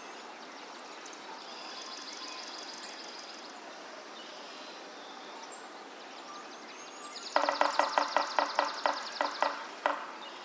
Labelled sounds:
Yellow-bellied Sapsucker (Sphyrapicus varius)
- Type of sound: drumming